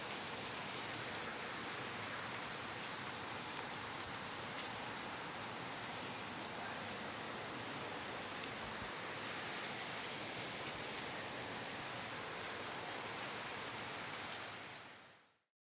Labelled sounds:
Cape May Warbler (Setophaga tigrina)
- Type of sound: call